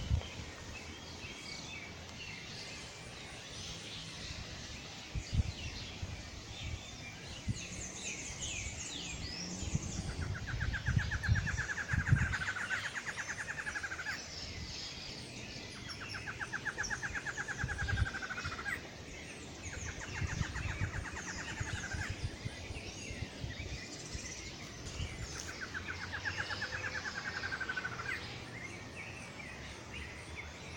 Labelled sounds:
Barred Antshrike (Thamnophilus doliatus)
- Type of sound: song